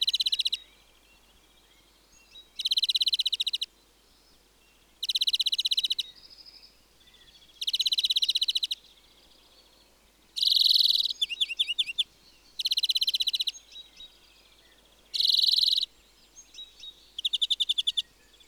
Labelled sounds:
European Greenfinch (Chloris chloris)
- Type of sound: song